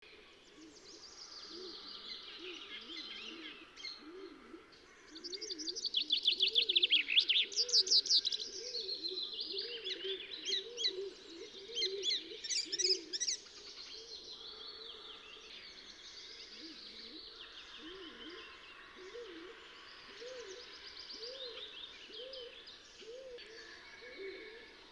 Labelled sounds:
Stock Dove (Columba oenas)
- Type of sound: song
- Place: Stora Karlsö, Gotland, Sweden
- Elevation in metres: 30
- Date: 2019-06-05 06:15